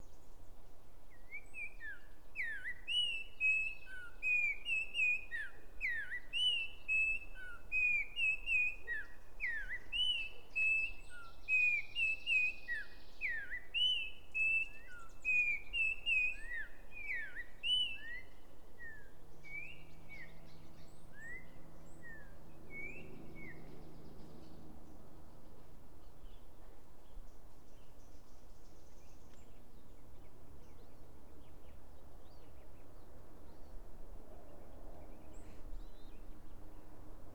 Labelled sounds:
Yellow-backed Oriole (Icterus chrysater)
- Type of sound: song
- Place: Reserva Natural La Cabaña, Tunja, Boyacá, Colombia
- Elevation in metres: 2900
- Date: 2019-04-20 9:12